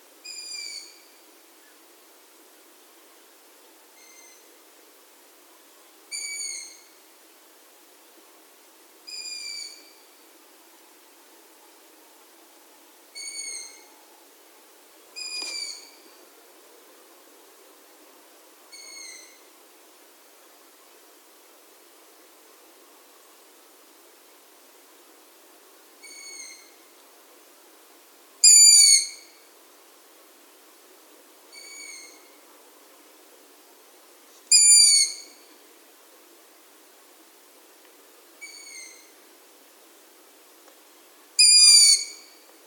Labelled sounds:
Long-eared Owl (Asio otus)